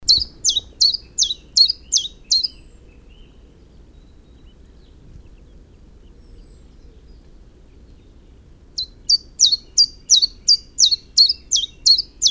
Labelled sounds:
Common Chiffchaff (Phylloscopus collybita)
- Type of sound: song
- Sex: male
- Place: Ryedale District (near West Heslerton), North Yorkshire, England, United Kingdom
- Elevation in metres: 160
- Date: 2012-04-07 06:56
- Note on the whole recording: Common chiffchaff soundscape ... parabolic